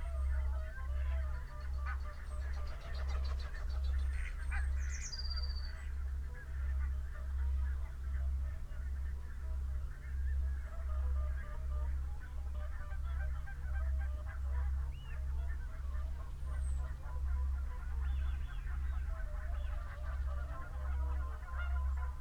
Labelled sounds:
Barnacle Goose (Branta leucopsis)